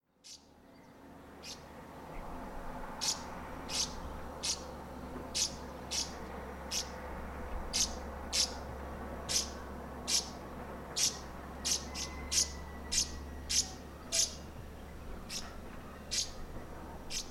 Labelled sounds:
Black-winged Lovebird (Agapornis taranta)
- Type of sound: call, flight call
- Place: Panoramic View Hotel, Lalibela, North Wello, Amhara, Ethiopia
- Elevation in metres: 2500
- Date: 2019-04-07 14:00
- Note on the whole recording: Pair, calling from tall eucalypt in hotel garden